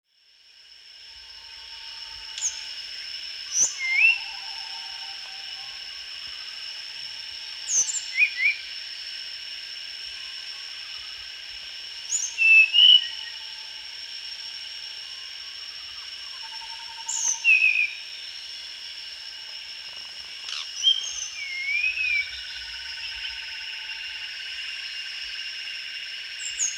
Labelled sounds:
Sunda Blue Flycatcher (Cyornis caerulatus)
- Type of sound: song
- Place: Danum Valley, Sabah, Borneo, Malaysia
- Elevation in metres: 240